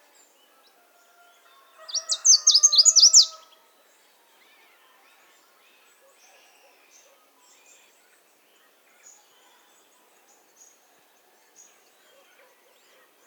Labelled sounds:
Chestnut-capped Warbler (Basileuterus delattrii)
- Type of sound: song
- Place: Mana Dulce, Cundinamarca, Colombia
- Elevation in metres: 380
- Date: 2020-06-04 06:30